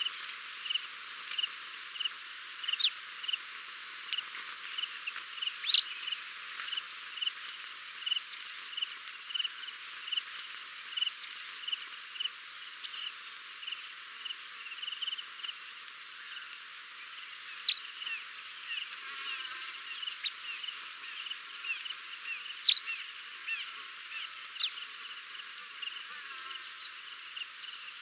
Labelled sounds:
Plain-backed Pipit (Anthus leucophrys)